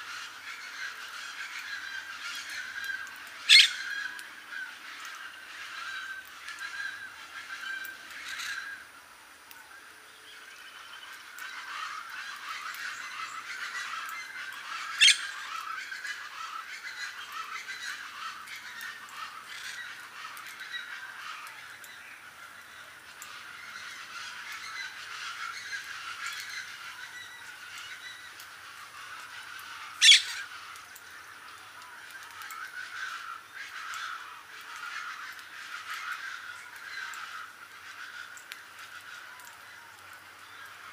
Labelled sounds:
Green Parakeet (Psittacara holochlorus)